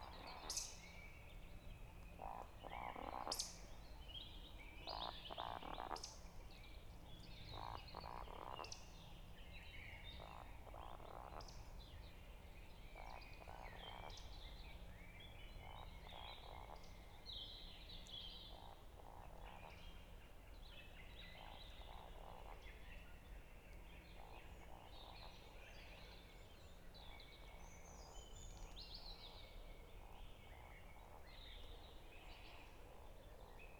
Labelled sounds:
Eurasian Woodcock (Scolopax rusticola)
- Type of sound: song